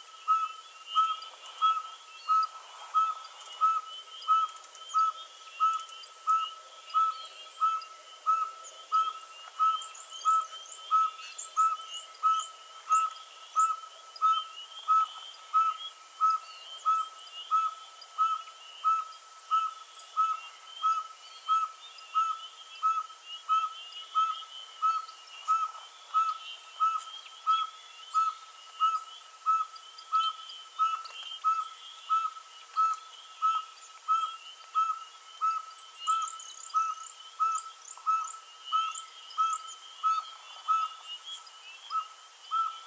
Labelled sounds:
Yungas Pygmy Owl (Glaucidium bolivianum)
- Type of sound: song